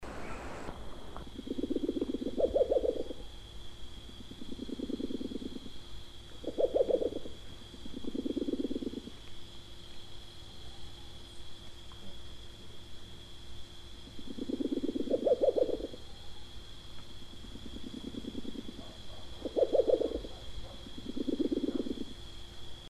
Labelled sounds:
Tawny-browed Owl (Pulsatrix koeniswaldiana)
- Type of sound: song
- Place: Reserva Ecológica de Guapiaçu, RJ, Brazil
- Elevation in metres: 40
- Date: 2006-08-22 22:00